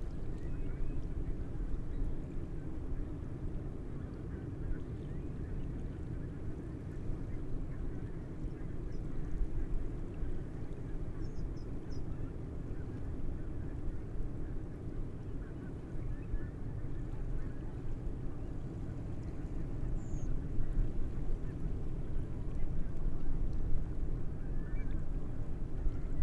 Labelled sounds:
Pink-footed Goose (Anser brachyrhynchus)